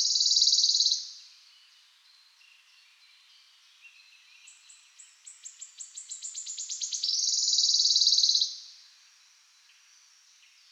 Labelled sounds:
Wood Warbler (Phylloscopus sibilatrix)
- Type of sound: song